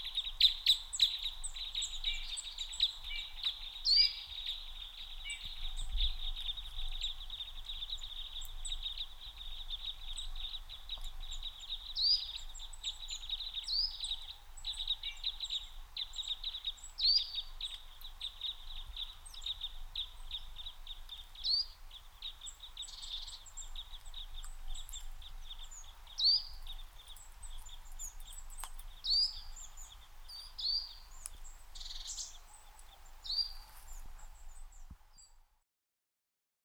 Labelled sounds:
Red Crossbill (Loxia curvirostra)
- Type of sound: flight call